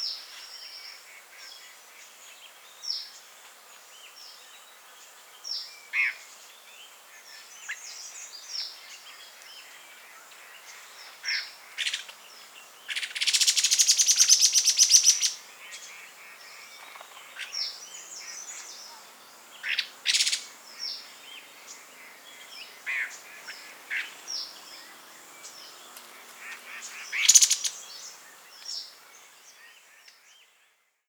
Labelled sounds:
Streak-throated Barwing (Actinodura waldeni)
- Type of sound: call